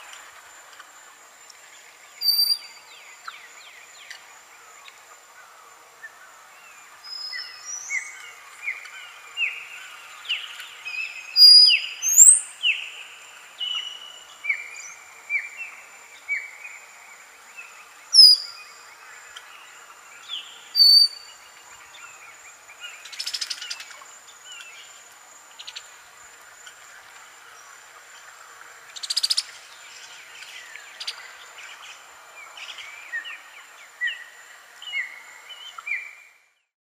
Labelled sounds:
Brown-headed Cowbird (Molothrus ater)